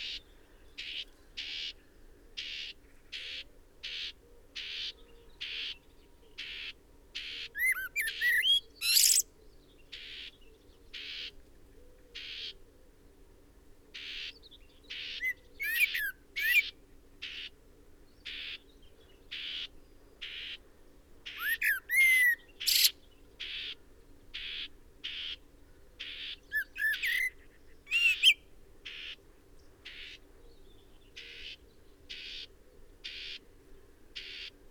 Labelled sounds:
Common Blackbird (Turdus merula)